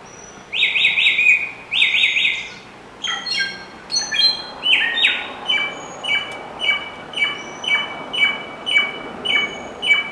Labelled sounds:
Bare-throated Whistler (Pachycephala nudigula)
- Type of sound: song